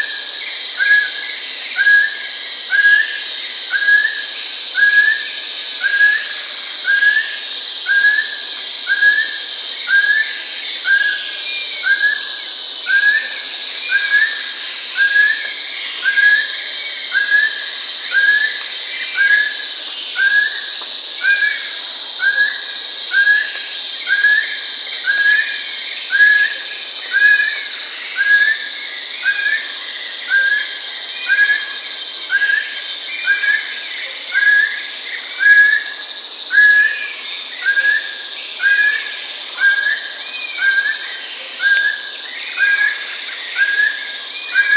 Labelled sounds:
Rufous-collared Kingfisher (Actenoides concretus)
- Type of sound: song